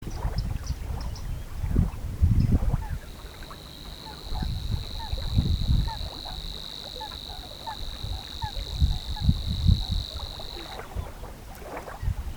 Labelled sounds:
Savi's Warbler (Locustella luscinioides)
- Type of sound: song
- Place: Priyutnenskiy rayon, Respublika Kalmykiya, Russian Federation
- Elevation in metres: 10
- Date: 2017-04-13 09:00